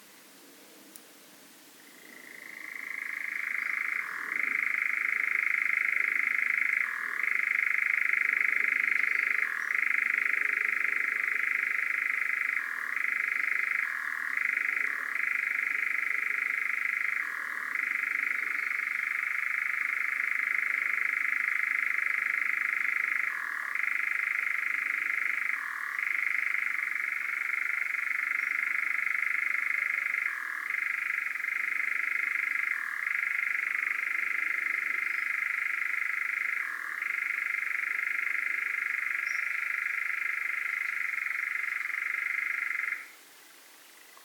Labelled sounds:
European Nightjar (Caprimulgus europaeus)
- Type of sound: song
- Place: Kalmthout, Antwerp, Flanders, Belgium
- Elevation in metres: 20
- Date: 2020-05-31 00:00